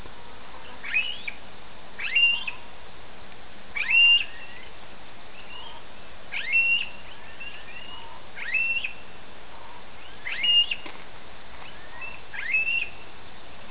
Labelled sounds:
Smooth-billed Ani (Crotophaga ani)
- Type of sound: song
- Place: Aldeia Velha, Brazil
- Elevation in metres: 50
- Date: 2014-09-20 12:00